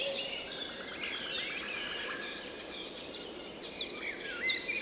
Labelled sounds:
Common Cuckoo (Cuculus canorus)
- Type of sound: call, flight call
- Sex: female
- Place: Dampierre-en-Yvelines, Yvelines, Île-de-France, France
- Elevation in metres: 100
- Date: 2020-05-14 05:30